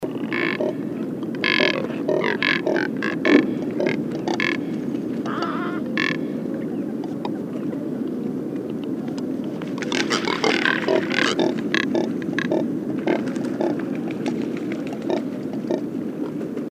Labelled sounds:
Neotropic Cormorant (Nannopterum brasilianum)
- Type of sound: call
- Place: Pantanos de Villa, Lima, Peru
- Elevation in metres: 0
- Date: 2009-11-29 11:00